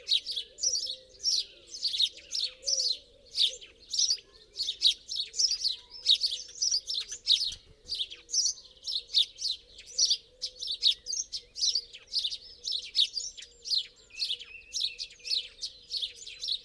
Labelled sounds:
House Sparrow (Passer domesticus)
- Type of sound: call
- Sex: female, male
- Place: Ryedale District (near Helperthorpe), North Yorkshire, England, United Kingdom
- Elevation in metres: 80
- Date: 2013-06-07 05:00
- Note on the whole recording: House sparrow soundscape ... not filtered ... open lavalier mics attached to clothes pegs fixed to bush